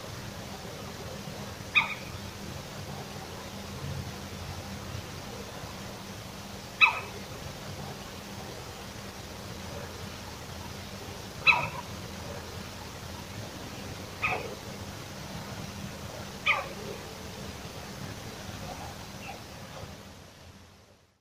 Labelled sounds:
Little Owl (Athene noctua)
- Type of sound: call